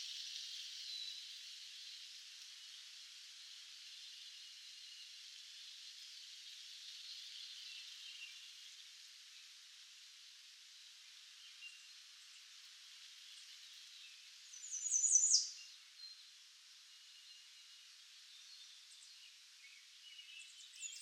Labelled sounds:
American Redstart (Setophaga ruticilla)
- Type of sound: song